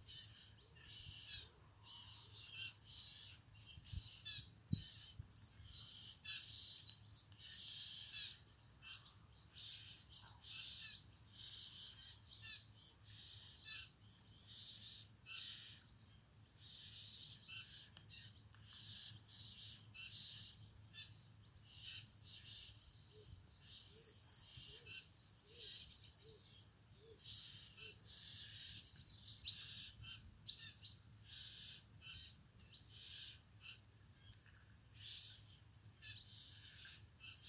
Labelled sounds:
Eurasian Reed Warbler (Acrocephalus scirpaceus)
- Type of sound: begging call